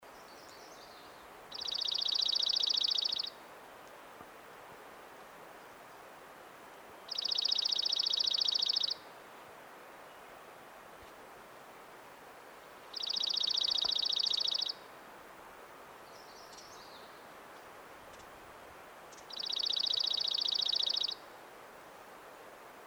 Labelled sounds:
Dark-eyed Junco (Junco hyemalis)
- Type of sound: song
- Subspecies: cismontanus
- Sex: male
- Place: Bush Arm, Kinbasket Lake, Columbia-Shuswap, British Columbia, Canada
- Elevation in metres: 750
- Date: 2017-06-22 12:30
- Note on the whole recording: Singing from high up in some of the larger firs in camp